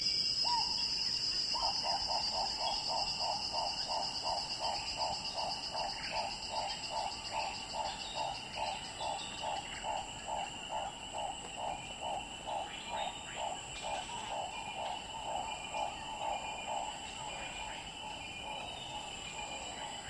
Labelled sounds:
Yellow-billed Turaco (Tauraco macrorhynchus)
- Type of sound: song
- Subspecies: macrorhynchus
- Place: Parc National du Banco, Ivory Coast
- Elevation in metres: 30
- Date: 2015-12-13 10:30